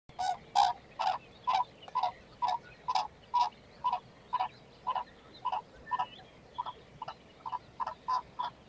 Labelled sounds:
Common Crane (Grus grus)
- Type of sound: call
- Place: Dahme-Spreewald (near Heidesee), Brandenburg, Germany
- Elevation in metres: 30
- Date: 2018-05-28 04:11